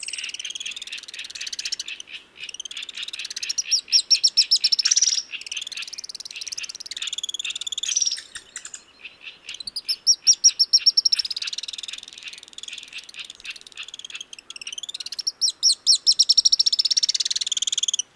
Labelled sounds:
Bolivian Spinetail (Cranioleuca henricae)